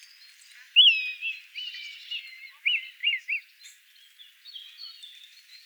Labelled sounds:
Red Kite (Milvus milvus)
- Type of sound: flight call
- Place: Semproniano Chiesa (near Semproniano), Provincia di Grosseto, Toscana, Italy
- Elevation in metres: 600
- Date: 2016-02-20 16:00